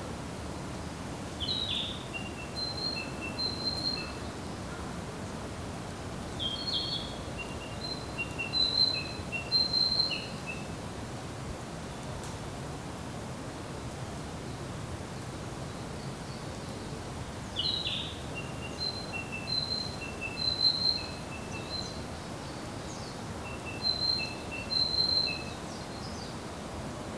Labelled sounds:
Narcissus Flycatcher (Ficedula narcissina)
- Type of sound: song